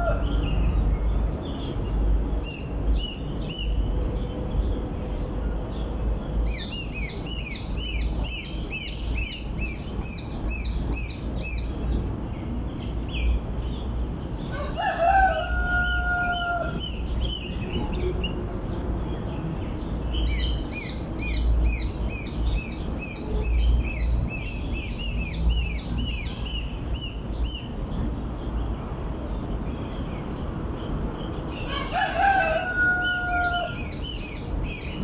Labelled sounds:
Shikra (Accipiter badius)